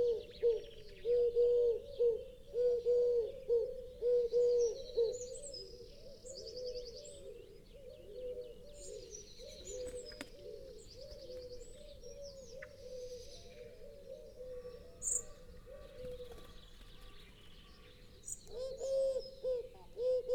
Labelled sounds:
Eurasian Collared Dove (Streptopelia decaocto)